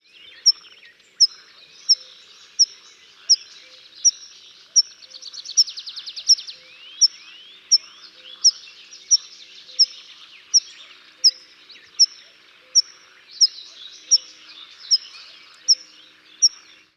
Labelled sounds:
Tree Pipit (Anthus trivialis)
- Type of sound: alarm call
- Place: Valles pagasts, Latvia
- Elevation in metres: 40
- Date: 2006-06-17 05:39